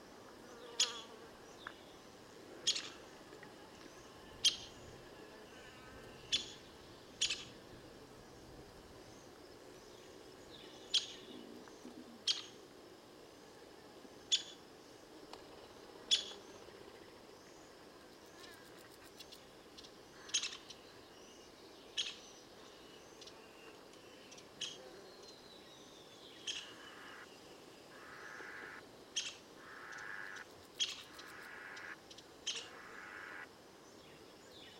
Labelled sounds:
Ladder-backed Woodpecker (Dryobates scalaris)
- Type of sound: call
- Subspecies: cactophilus
- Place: Montosa Canyon, Santa Rita Mtns, Santa Cruz County, Arizona, United States
- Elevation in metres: 1300
- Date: 2019-07-27 03:05